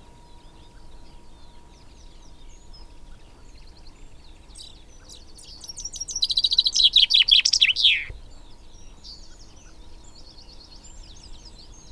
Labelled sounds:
Common Chaffinch (Fringilla coelebs)
- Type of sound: song